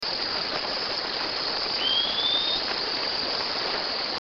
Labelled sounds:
Grey-capped Tyrannulet (Phyllomyias griseocapilla)
- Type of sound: call
- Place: Lajeado Alto, Parque Nacional da Serra do Itajaí, Guabiruba/Blumenau, Santa Catarina, Brazil
- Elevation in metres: 750
- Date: 2007-06-10